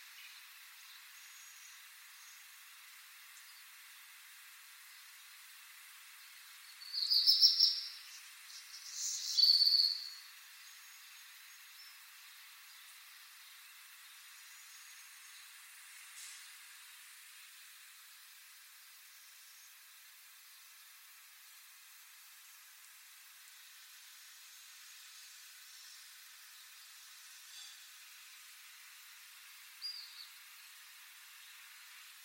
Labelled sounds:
Black Redstart (Phoenicurus ochruros)
- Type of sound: song